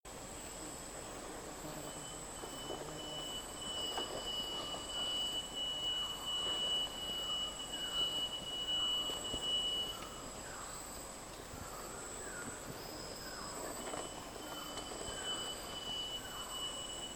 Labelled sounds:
Blue Jewel-babbler (Ptilorrhoa caerulescens)
- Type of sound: song
- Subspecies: neumanni
- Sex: male
- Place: Karawari Lodge, East Sepik Province, Papua New Guinea
- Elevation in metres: 50
- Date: 2010-07-20 08:00
- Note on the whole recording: This is the usual rising whistled song, not the strange whirring version which is also given here at Karawari and which I suspect will lead eventually to a split from the S birds